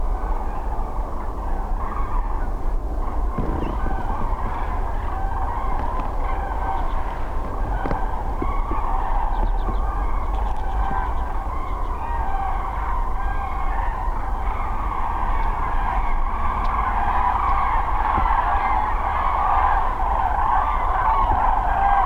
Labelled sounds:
Common Crane (Grus grus)
- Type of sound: flight call